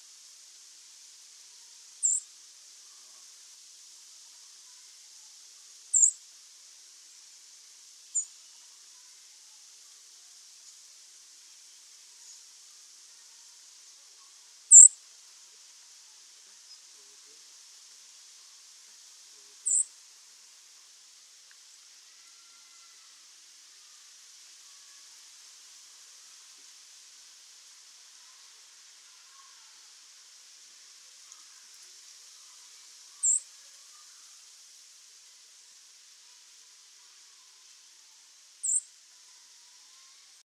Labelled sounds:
White-throated Sparrow (Zonotrichia albicollis)
- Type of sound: call